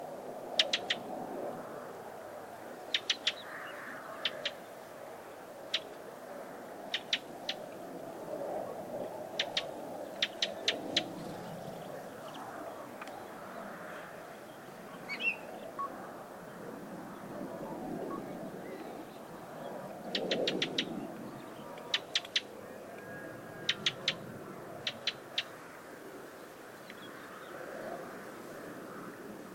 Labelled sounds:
Ring Ouzel (Turdus torquatus)
- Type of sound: alarm call, call
- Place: Zwevegem, West-Vlaanderen, Vlaanderen, Belgium
- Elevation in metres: 60
- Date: 2016-04-16 09:00
- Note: one adult male landing shortly on tree during heavy rain then pursuing his migration north